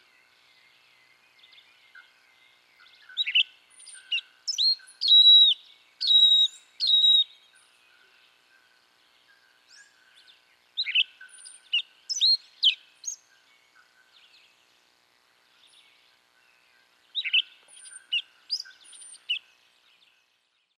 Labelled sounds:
Yellow-legged Thrush (Turdus flavipes)
- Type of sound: song